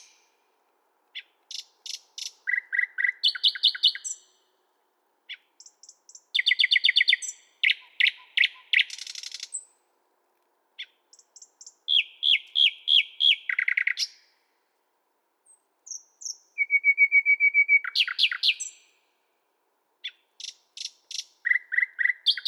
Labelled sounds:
Common Nightingale (Luscinia megarhynchos)
- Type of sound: song